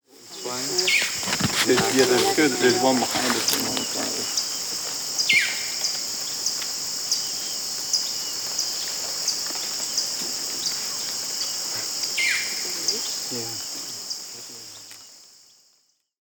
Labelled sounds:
Ivory-billed Woodcreeper (Xiphorhynchus flavigaster)
- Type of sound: call
- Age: adult
- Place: La Esmeralda, Santa María Chimalapa, Oaxaca, Mexico
- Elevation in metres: 100
- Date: 2022-11-25 6:18
- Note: 'cheer' calls